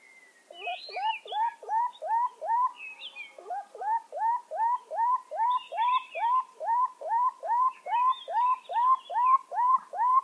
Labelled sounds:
Fiery-necked Nightjar (Caprimulgus pectoralis)